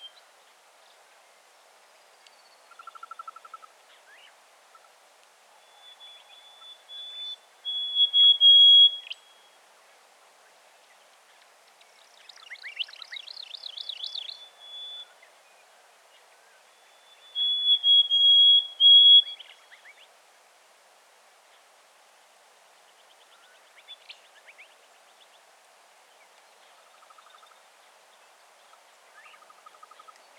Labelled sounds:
Pied Honeyeater (Certhionyx variegatus)
- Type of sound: song